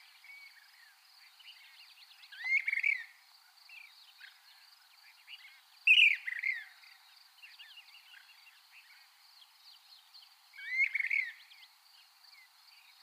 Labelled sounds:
Brown-crested Flycatcher (Myiarchus tyrannulus)
- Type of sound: dawn song